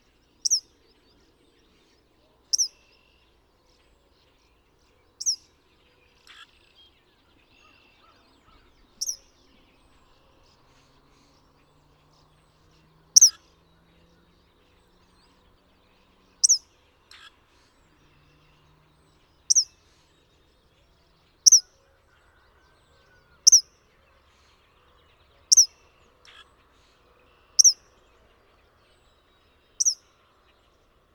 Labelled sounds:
Eastern Kingbird (Tyrannus tyrannus)
- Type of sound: call